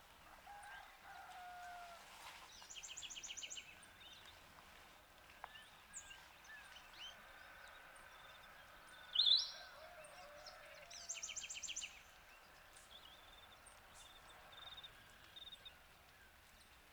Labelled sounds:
Andean Tinamou (Nothoprocta pentlandii)
- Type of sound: song